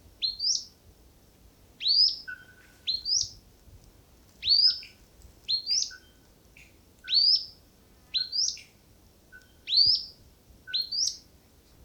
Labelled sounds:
Grey-bellied Spinetail (Synallaxis cinerascens)
- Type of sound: song